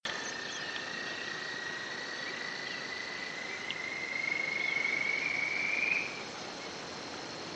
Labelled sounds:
Cinnamon-rumped Foliage-gleaner (Philydor pyrrhodes)
- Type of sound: song
- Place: Ecuador Cuyabeno National Park, Scumbios, Ecuador
- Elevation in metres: 220
- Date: 2013-05-10 06:00